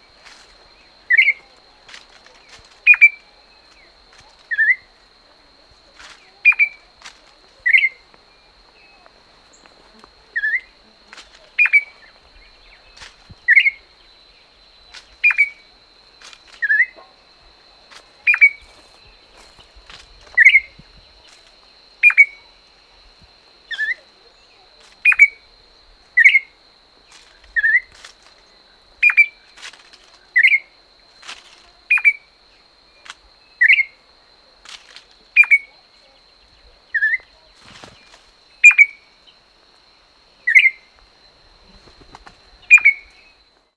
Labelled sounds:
Rosy Thrush-tanager (Rhodinocichla rosea)
- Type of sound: song
- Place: Tierra Nueva, Villa Germania, Valledupar, Cesar, Colombia
- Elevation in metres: 899
- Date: 2016-03-30 09:30
- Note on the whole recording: Was the recording modified significantly? No Hábitat: Bosque seco, secundario joven, de aproximadamente 10 años en regeneración. Hembra en el suelo y se mueve a menos de 50 com del suelo mientras canta. Busca insectos levantando la hojarasca. Le hicimos playback y no contestó